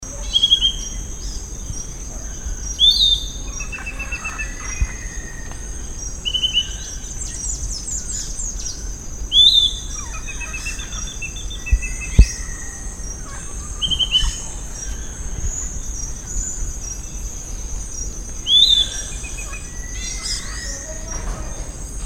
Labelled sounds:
Piratic Flycatcher (Legatus leucophaius)
- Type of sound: call
- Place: Amigos de Osa, Piro, Peninsula de Osa, Puntarenas, Costa Rica
- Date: 2009-06-26